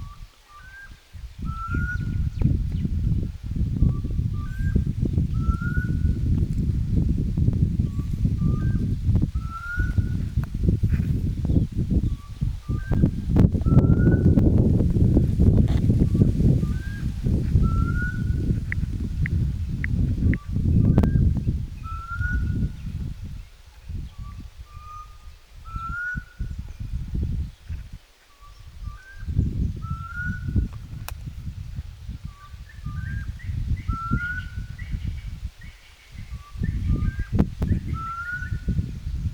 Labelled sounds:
Black Cuckoo (Cuculus clamosus)
- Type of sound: call